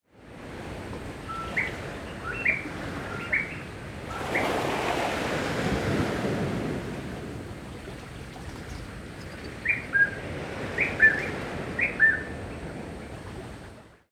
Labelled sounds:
Mangrove Honeyeater (Gavicalis fasciogularis)
- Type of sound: song
- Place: Coral Sea, Mackay Regional, Queensland, Australia
- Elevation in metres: 0
- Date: 2022-02-13 08:30